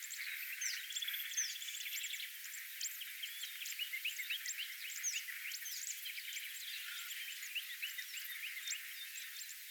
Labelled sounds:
Banded Parisoma (Curruca boehmi)
- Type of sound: call
- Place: Bariadi, Shinyanga Region, Tanzania
- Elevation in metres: 1700
- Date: 2018-06-11 10:30